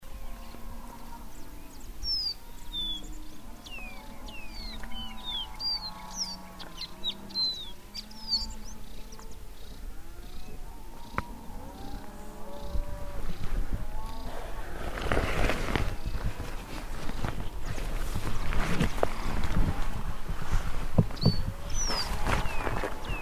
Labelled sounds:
Tawny-bellied Seedeater (Sporophila hypoxantha)
- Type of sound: song
- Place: Estancia La Elena, Ruta 62 y arroyo Saladillo, 25 km al W de Cayasta, departamento Garay, Santa Fe, Argentina
- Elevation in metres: 50
- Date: 2012-02-02